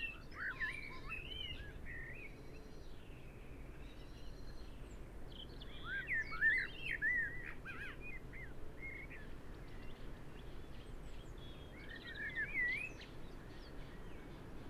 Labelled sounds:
Common Blackbird (Turdus merula)
- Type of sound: song